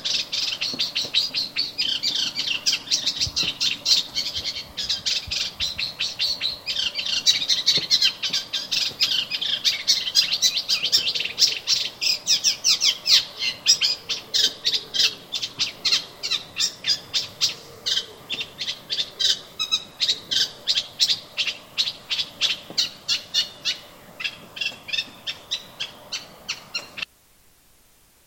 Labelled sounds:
Eurasian Reed Warbler (Acrocephalus scirpaceus)
- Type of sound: song